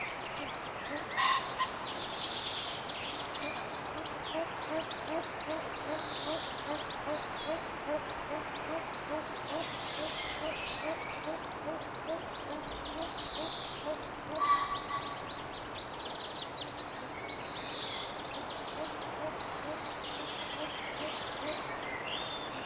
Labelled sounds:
Common Pheasant (Phasianus colchicus)